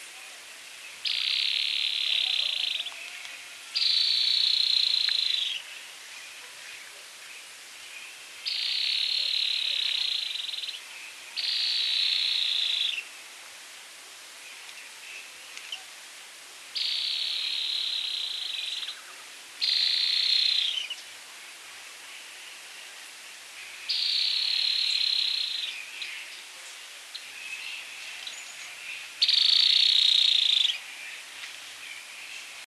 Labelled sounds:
Tufted Tit-Tyrant (Anairetes parulus)
- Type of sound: call